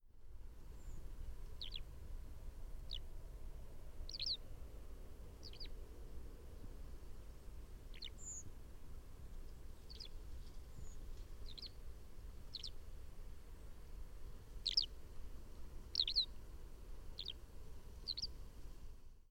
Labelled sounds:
Eurasian Skylark (Alauda arvensis)
- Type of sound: call
- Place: Sylt, Schleswig-Holstein, Germany
- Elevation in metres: 0
- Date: 2016-10-23 12:30